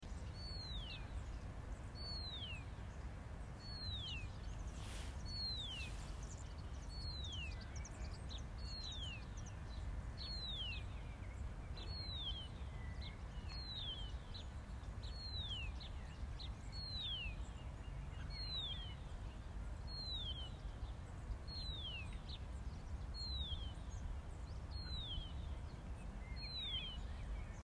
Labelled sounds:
Horsfield's Bronze Cuckoo (Chrysococcyx basalis)
- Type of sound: song
- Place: Reservoir, City of Darebin, Victoria, Australia
- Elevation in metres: 70
- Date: 2021-10-31 10:15